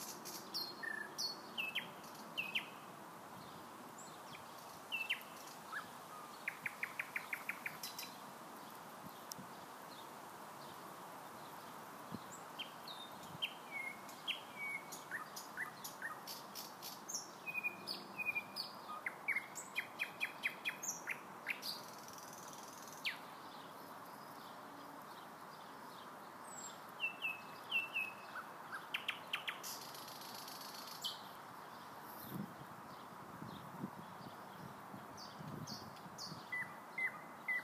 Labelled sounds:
Thrush Nightingale (Luscinia luscinia)
- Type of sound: song